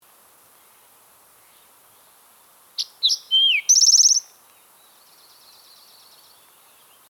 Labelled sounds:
Green-tailed Towhee (Pipilo chlorurus)
- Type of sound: song
- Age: adult
- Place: Carson City, Douglas County, Nevada, United States
- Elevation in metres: 2400
- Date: 2021-07-06 06:00
- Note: About 2m away in shrubby understory of conifer forest